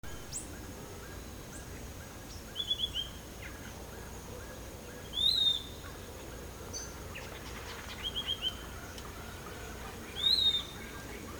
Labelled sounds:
Piratic Flycatcher (Legatus leucophaius)
- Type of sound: song
- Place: Colombia vereda El Delirio, Orocue, Casanare, Colombia
- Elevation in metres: 130
- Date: 2012-02-07